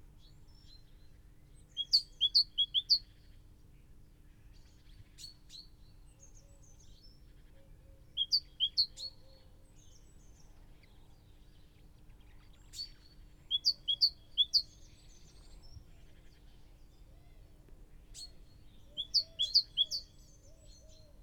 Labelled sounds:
Great Tit (Parus major)
- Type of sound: call